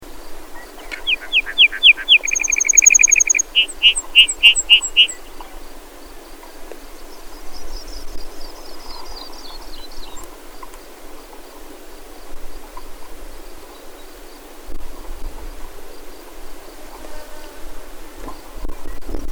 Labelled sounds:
Lark Bunting (Calamospiza melanocorys)
- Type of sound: song
- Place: Chaplin Lake SW side, Saskatchewan, Canada
- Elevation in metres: 650
- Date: 2013-05-26 15:30